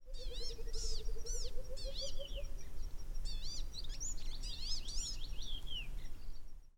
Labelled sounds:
Nile Valley Sunbird (Hedydipna metallica)
- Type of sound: call
- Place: Marabah Dam area, Saudi Arabia
- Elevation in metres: 360
- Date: 2022-08-20 18:00
- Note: Calls of bird at dusk in acacia trees on slope above dam. Also Black Scrub-Robin phrase from 0:054 and White-browed Coucual at beginning